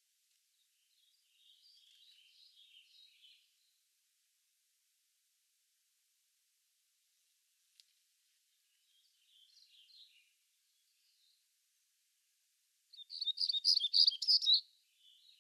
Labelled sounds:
Black-throated Grey Warbler (Setophaga nigrescens)
- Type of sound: song